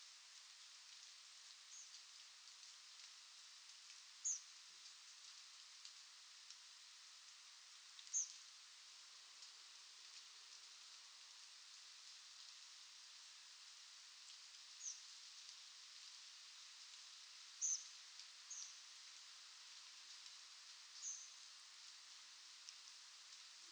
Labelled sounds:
Tree Pipit (Anthus trivialis)
- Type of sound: flight call
- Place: Hov, Uppsala län, Sweden
- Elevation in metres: 30
- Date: 2017-09-11 08:30